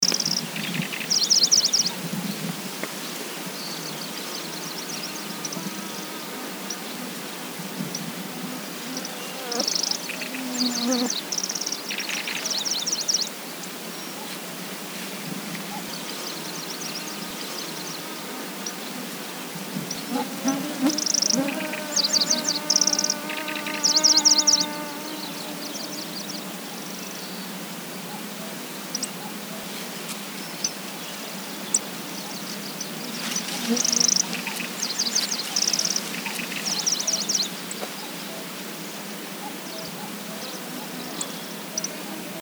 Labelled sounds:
Pallas's Grasshopper Warbler (Helopsaltes certhiola)
- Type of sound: song
- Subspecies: certhiola
- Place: Honghe National Nature Reserve, Heilongjiang, China
- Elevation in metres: 50
- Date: 2012-07-02 04:30
- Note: In tall grasses. Different bird (and different area) to XC113507